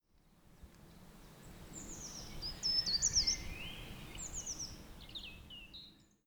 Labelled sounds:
Short-toed Treecreeper (Certhia brachydactyla)
- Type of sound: song
- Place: Naturpark Stromberg-Heuchelberg, Baden-Württemberg, Germany
- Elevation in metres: 280
- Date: 2017-04-09 17:26